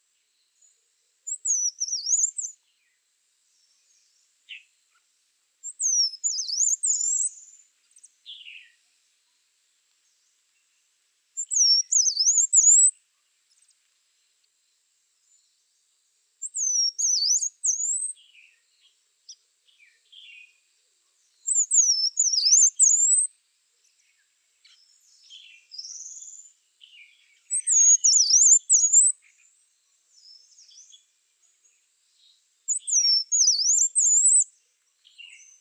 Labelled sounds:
Yellow-browed Warbler (Phylloscopus inornatus)
- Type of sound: song
- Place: Plover Cove Reservoir, New Territories, Hong Kong, China
- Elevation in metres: 20
- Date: 2012-04-20 08:30
- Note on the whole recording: Foraging in tall tree at woodland edge. Normalised, 10dB NR, 12dB HP 2kHz